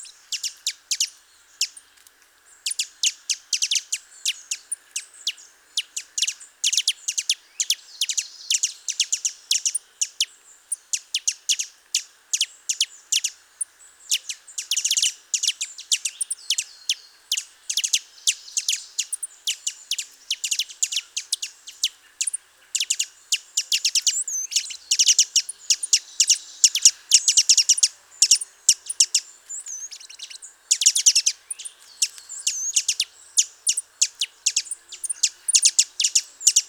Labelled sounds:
Rufous-capped Brushfinch (Atlapetes pileatus)
- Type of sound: alarm call
- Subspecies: pileatus
- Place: Parque las maravillas, Topilejo, Mexico
- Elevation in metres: 2900
- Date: 2018-06-10 10:30